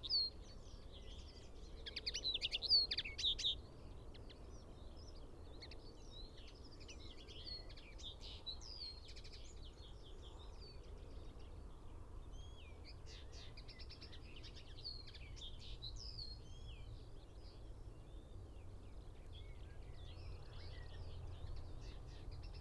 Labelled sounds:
Common Linnet (Linaria cannabina)
- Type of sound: song